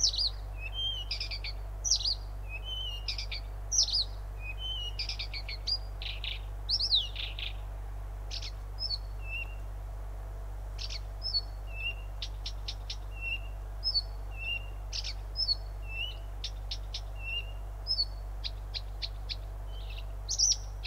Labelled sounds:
Blyth's Reed Warbler (Acrocephalus dumetorum)